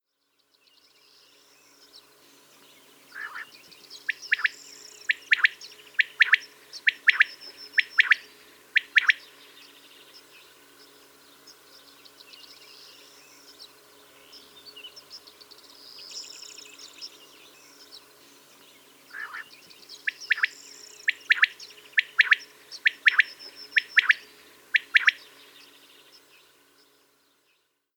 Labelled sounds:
Common Quail (Coturnix coturnix)
- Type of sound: song
- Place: Campofontana, Lessinia, Verona, Veneto, Italy
- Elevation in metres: 1200
- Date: 2018-06-24 07:30